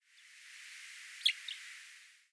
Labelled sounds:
Rufous-banded Miner (Geositta rufipennis)
- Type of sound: begging call, call, flight call
- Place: Caracoles de Villavicencio, Las Heras, Mendoza, Argentina
- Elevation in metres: 2200
- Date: 2018-09-17 11:30
- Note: The bird showed confident with me foraging in the ground and singing this call repeatedly